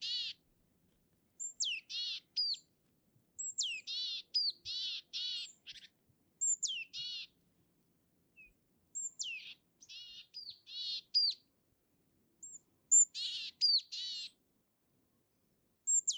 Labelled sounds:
Willow Tit (Poecile montanus)
- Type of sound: call